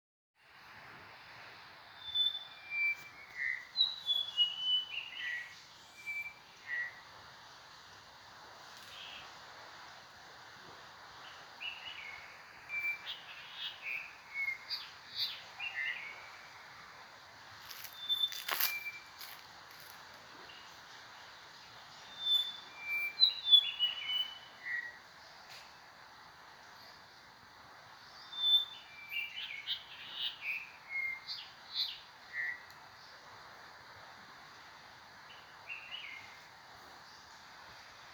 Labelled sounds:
Brown-throated Wattle-eye (Platysteira cyanea)
- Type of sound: song
- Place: Rubondo island NP, Tanzania
- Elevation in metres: 1300
- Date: 2019-06-01 18:17